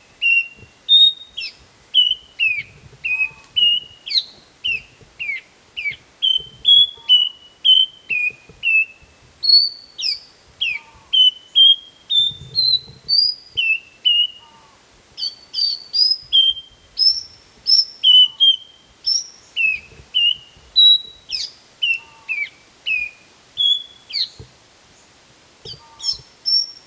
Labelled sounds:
Northern Nightingale-Wren (Microcerculus philomela)
- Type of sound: song